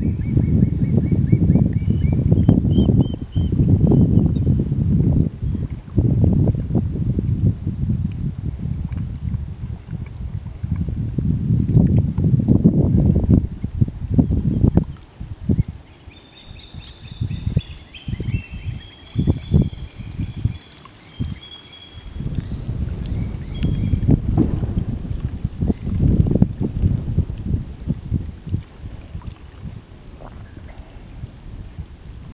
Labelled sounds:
Common Black Hawk (Buteogallus anthracinus)
- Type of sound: flight call